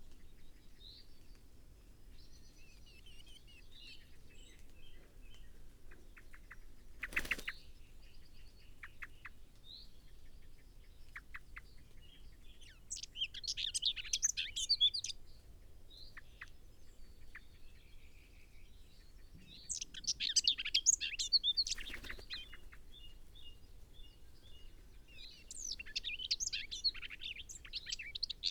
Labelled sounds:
Common Whitethroat (Curruca communis)
- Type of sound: song